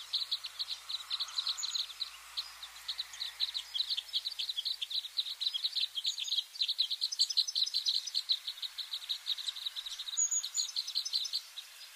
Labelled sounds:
Red Crossbill (Loxia curvirostra)